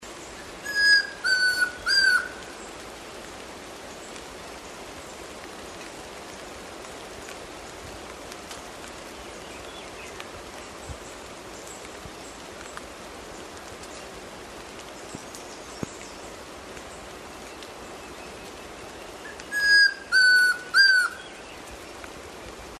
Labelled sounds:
Chestnut-crowned Antpitta (Grallaria ruficapilla)
- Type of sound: song
- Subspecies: connectens
- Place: El Airo, Espindola, Loja, Ecuador
- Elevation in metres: 1800
- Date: 2013-01-10 14:30